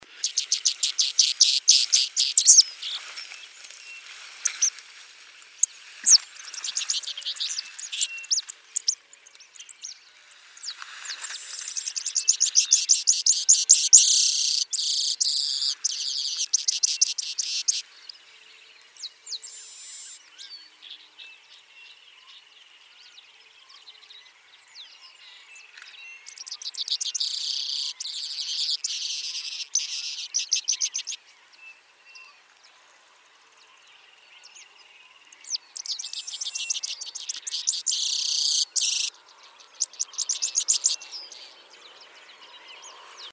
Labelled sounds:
Grassland Yellow Finch (Sicalis luteola)
- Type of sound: song
- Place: Barra do Quaraí, Brazil
- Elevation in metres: 70
- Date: 2004-08-26 07:59
- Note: Fazenda Santo Ângelo - espinilho parkland - natural song of bird(s) in bush - several individuals present